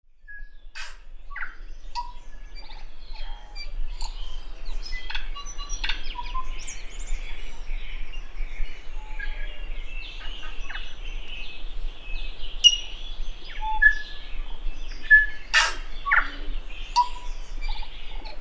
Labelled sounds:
Tui (Prosthemadera novaeseelandiae)
- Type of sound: song
- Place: Pōhara, Golden Bay, Tasman District, Tasman, New Zealand
- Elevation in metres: 10
- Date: 2021-06-18 08:00
- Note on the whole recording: Tui singing in my backyard in Pohara, Golden Bay, June 2021